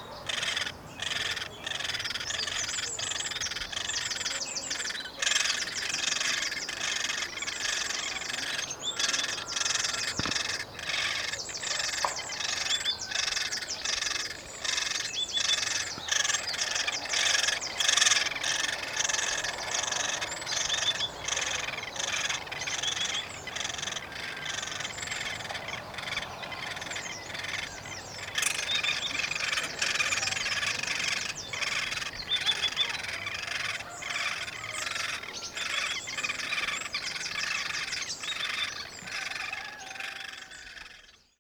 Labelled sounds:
Great Spotted Woodpecker (Dendrocopos major)
- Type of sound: begging call